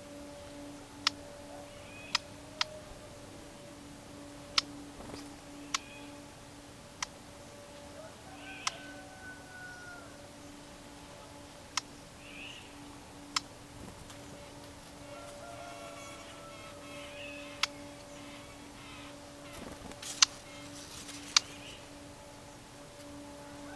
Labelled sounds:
Paddyfield Warbler (Acrocephalus agricola)